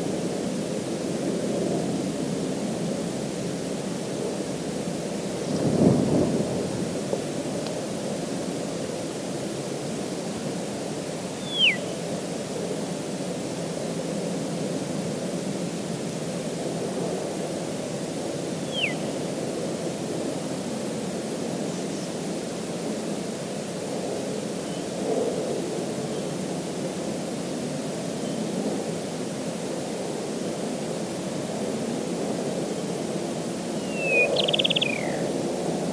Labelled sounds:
African Rock Pipit (Anthus crenatus)
- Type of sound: song